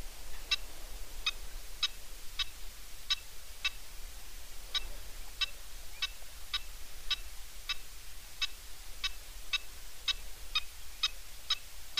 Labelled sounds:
Black-winged Stilt (Himantopus himantopus)
- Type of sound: call